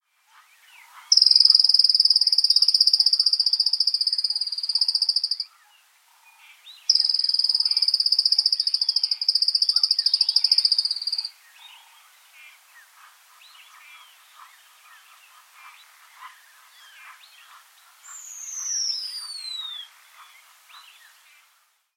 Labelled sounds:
Black Cuckooshrike (Campephaga flava)
- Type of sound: call
- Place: Alexandria district, Eastern Cape, South Africa
- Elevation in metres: 240
- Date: 2019-05-25 08:11
- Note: Male calling from trees near a farm homestead. Typical trills, followed by a long, descending whistle, similar to Grey Cuckooshrike